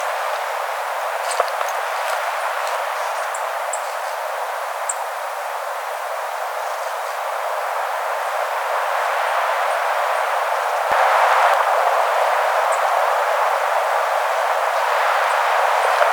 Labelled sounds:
Black-faced Bunting (Emberiza spodocephala)
- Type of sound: alarm call
- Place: Sumiin Khooloï, Khalkhgol, Dornod, Mongolia
- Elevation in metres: 900
- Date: 2019-07-20 07:30
- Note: male alarm call